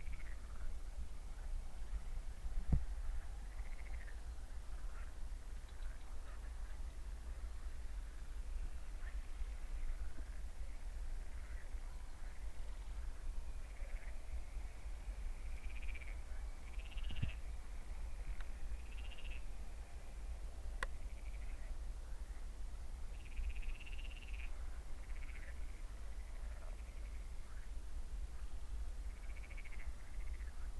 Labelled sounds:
Baillon's Crake (Zapornia pusilla)